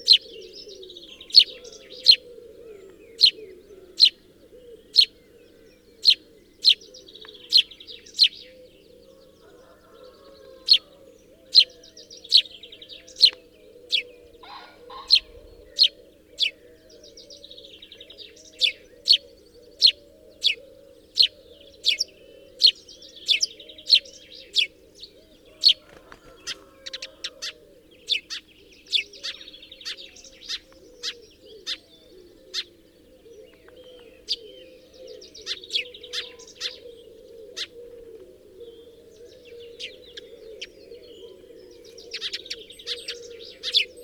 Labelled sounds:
House Sparrow (Passer domesticus)
- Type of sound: call